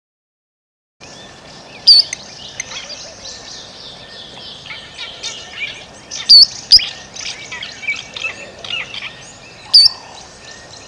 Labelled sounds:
Three-banded Plover (Charadrius tricollaris)
- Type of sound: call
- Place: Hoedspruit, South Africa
- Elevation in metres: 550
- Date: 2020-09-29 07:00
- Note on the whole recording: Plover calling from a muddy spit on the edge of a dam